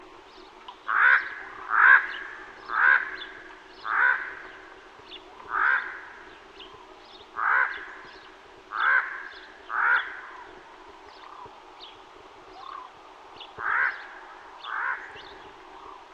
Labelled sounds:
Chihuahuan Raven (Corvus cryptoleucus)
- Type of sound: call
- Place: Sulphur springs valley, AZ, United States
- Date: 2007-02-18 12:00
- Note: ID certainty 100%. (Archiv. tape 500 side A track 361 seq. A)